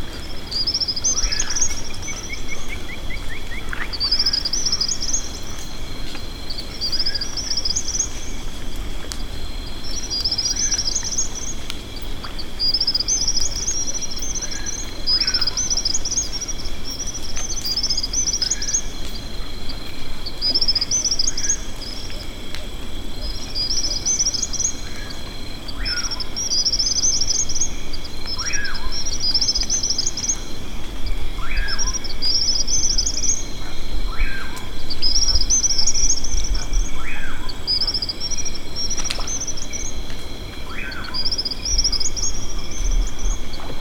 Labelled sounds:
Tropical Kingbird (Tyrannus melancholicus)
- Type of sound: dawn song